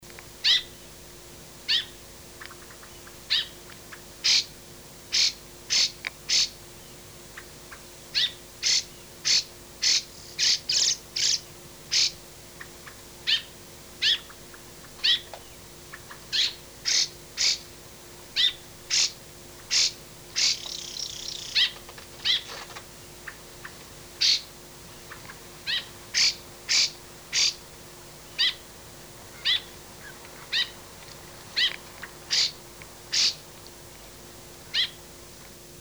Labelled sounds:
Austral Thrush (Turdus falcklandii)
- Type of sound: call
- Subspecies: magellanicus
- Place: Santa Cruz: Parque Nacional Los Glaciares, Lago Roca, Argentina
- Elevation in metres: 230
- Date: 1984-02-09